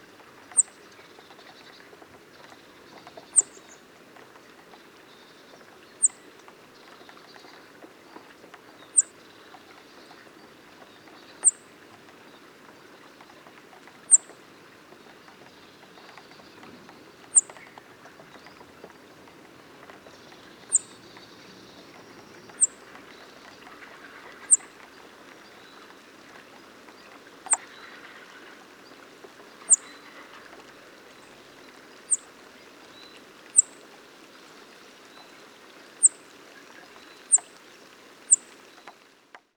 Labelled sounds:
Rock Bunting (Emberiza cia)
- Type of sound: call